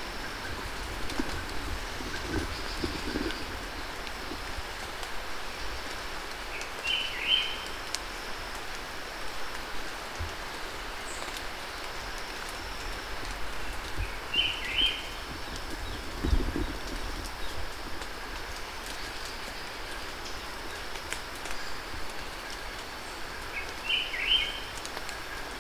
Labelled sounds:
Red-tailed Greenbul (Criniger calurus)